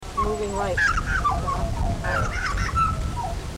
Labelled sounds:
Black-backed Butcherbird (Cracticus mentalis)
- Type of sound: song
- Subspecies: mentalis
- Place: Pacific Adventist University sewage ponds, National Capital Province, Papua New Guinea
- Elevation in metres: 40
- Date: 1996-08-02 16:00
- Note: Reference: NG1: 34:00-34:59